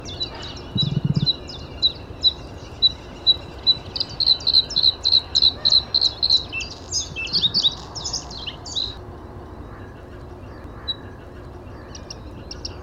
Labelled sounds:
Bluethroat (Luscinia svecica)
- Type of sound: song
- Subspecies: cyanecula
- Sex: male
- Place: Lexmond, Vijfheerenlanden, Utrecht, Netherlands
- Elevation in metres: 0
- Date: 2022-03-27 09:45